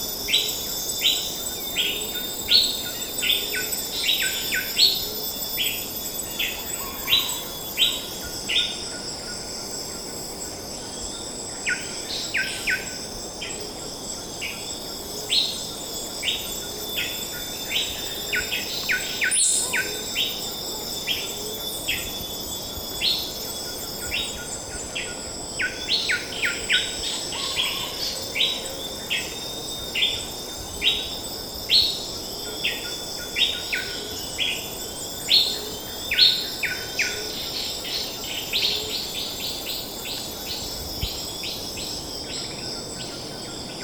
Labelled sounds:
Cream-vented Bulbul (Pycnonotus simplex)
- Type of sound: song
- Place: Central Catchment Nature Reserve, Singapore
- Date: 2021-07-01 07:01